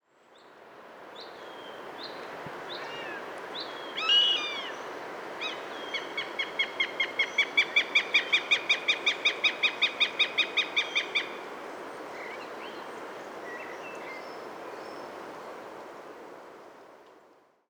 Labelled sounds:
Northern Goshawk (Accipiter gentilis)
- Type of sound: call
- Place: Sweden
- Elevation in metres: 15
- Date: 2023-04-30 11:00